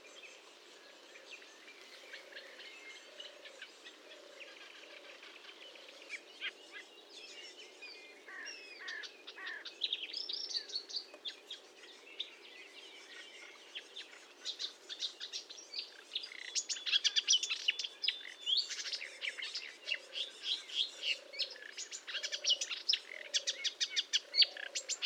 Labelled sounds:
Marsh Warbler (Acrocephalus palustris)
- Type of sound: song